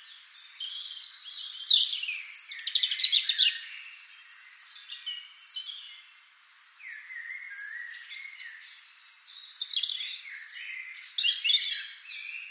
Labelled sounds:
European Robin (Erithacus rubecula)